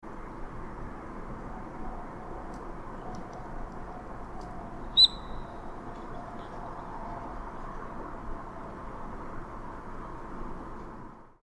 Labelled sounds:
Eurasian Coot (Fulica atra)
- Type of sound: nocturnal flight call
- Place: Pihlajamäki, Helsinki, Uusimaa, Finland
- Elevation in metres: 40
- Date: 2022-05-14 23:20